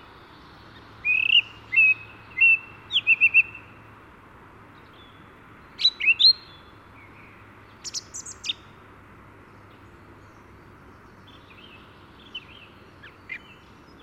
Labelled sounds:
Song Thrush (Turdus philomelos)
- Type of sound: song